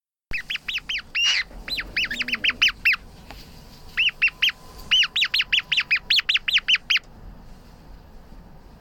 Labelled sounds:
Wilson's Storm Petrel (Oceanites oceanicus)
- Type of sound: alarm call, call
- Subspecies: chilensis
- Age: adult
- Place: Frente Isla de los Estados, Argentina
- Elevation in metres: 0
- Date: 2024-03-14 10:00
- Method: in the hand
- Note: bird found on the ship. Probably landed on th ship during the previous night (Cap Horn to Isla de los Estados)